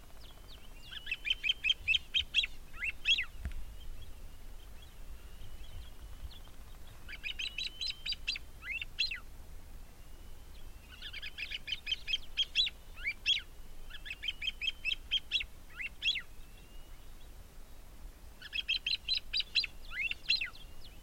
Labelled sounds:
Grey-winged Francolin (Scleroptila afra)
- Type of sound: call